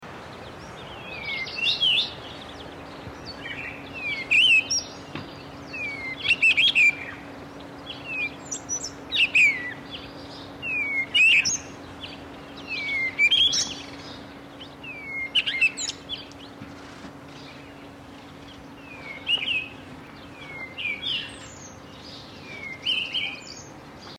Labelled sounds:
Cape Robin-Chat (Cossypha caffra)
- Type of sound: song
- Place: Augrabies Falls National Park, Northern Cape, South Africa
- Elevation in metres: 553
- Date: 2003-09-18